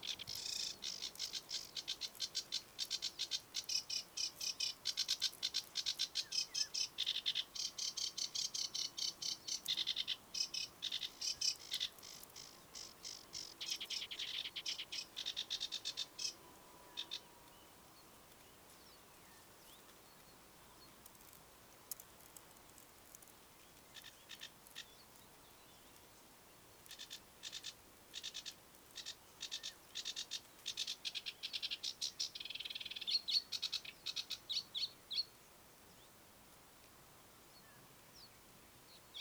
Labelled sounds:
Sedge Warbler (Acrocephalus schoenobaenus)